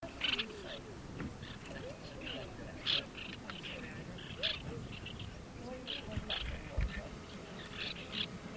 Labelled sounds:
White-winged Tern (Chlidonias leucopterus)
- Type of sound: call
- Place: Baatsagaan, Bayankhongor, Mongolia
- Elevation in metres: 1300
- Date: 2017-05-26 09:00